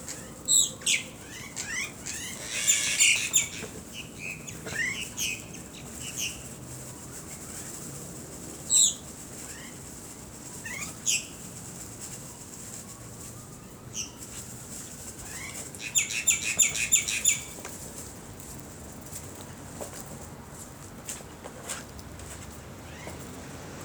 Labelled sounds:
Australian White Ibis (Threskiornis molucca)
- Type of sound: call